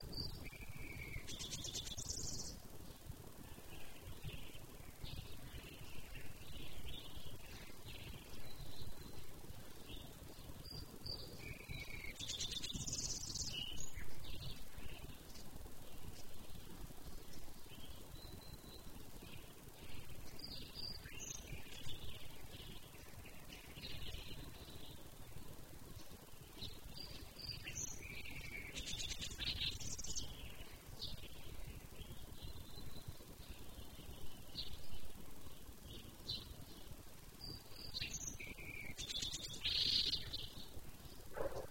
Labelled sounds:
Song Sparrow (Melospiza melodia)
- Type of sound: song
- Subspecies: mexicana
- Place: Mx, Distrito Federal, Lomas de Bezares, Calle Colina, Mexico
- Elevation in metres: 2400
- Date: 2017-04-30 08:00
- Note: wildtronics mono amplified with DXRL connection. DR05